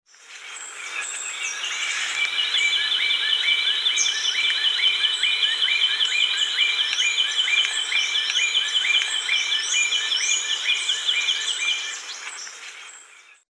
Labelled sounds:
Rufous Wren (Cinnycerthia unirufa)
- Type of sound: duet
- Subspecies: unibrunnea
- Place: Napo: upper Cordillera de los Huacamayos, Ecuador
- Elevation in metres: 2200